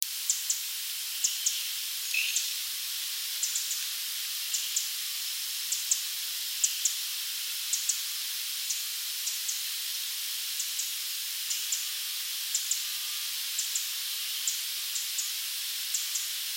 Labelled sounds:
Pacific Wren (Troglodytes pacificus)
- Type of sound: call
- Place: Columbia Childrens Arboretum, Portland, Multnomah County, Oregon, United States
- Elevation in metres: 0
- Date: 2019-01-23 13:11